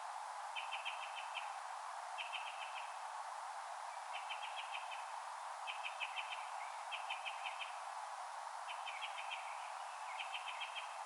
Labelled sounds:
Red Crossbill (Loxia curvirostra)
- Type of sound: call